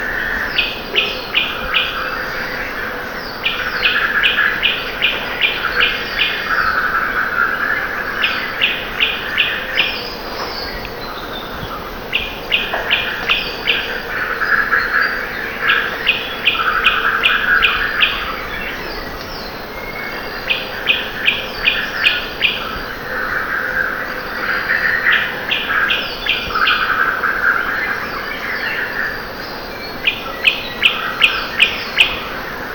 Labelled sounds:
Green-backed Camaroptera (Camaroptera brachyura)
- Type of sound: call
- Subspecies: pileata
- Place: Jozani Forest NP, Kusini, Unguja South Region, Tanzania
- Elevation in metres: 20
- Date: 2021-01-09 06:28